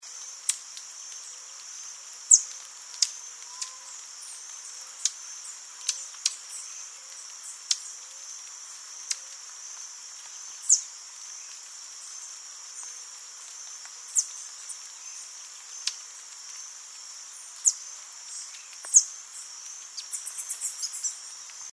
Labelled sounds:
Yellow-backed Tanager (Hemithraupis flavicollis)
- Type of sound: call
- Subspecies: insignis
- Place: Reserva Ecológica de Guapiaçu, RJ, Brazil
- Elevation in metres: 50
- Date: 2005-04-08 16:00
- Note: Calls from a pair